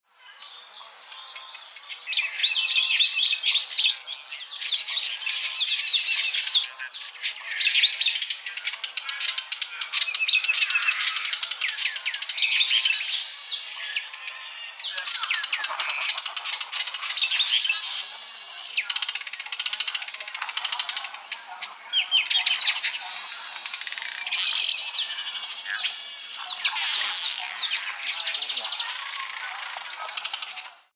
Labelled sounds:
Village Weaver (Ploceus cucullatus)
- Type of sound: call, song
- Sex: female, male
- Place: Mabamba Bay, Busiro (near Entebbe), Wakiso, Central Region, Uganda
- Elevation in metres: 1100
- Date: 2015-02-22 09:45
- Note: Habitat: garden, bushland, papyrus swamp